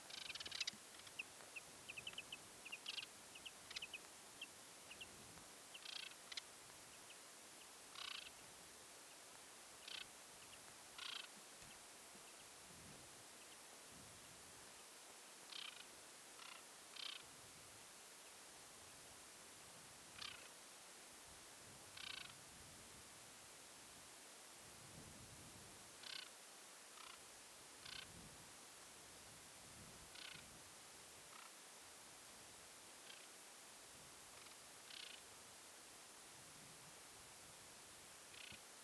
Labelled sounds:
Desert Sparrow (Passer simplex)
- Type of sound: call, flight call
- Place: Aousserd road, Western Sahara, Morocco
- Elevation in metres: 300
- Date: 2024-01-02 19:30
- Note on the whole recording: Flight calls (beginning of the recording) and calls from a party in an acacia tree at dusk